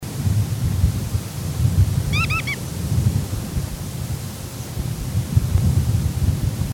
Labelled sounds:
Bar-tailed Godwit (Limosa lapponica)
- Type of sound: call
- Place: Blaavand, Denmark
- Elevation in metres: 0
- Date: 1982-07-25